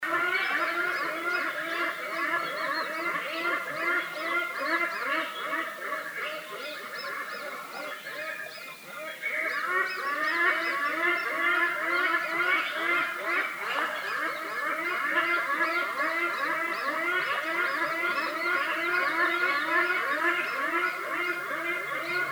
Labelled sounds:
Black-and-white-casqued Hornbill (Bycanistes subcylindricus)
- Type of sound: call
- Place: Kanyanchu, Kibale Forest, Uganda
- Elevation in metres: 1400
- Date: 2015-03-05 06:53